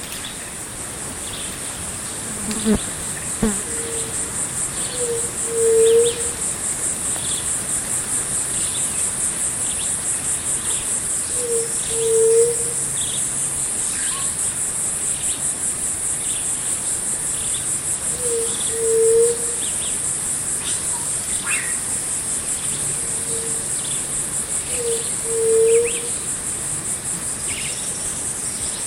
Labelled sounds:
White-tipped Dove (Leptotila verreauxi)
- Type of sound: song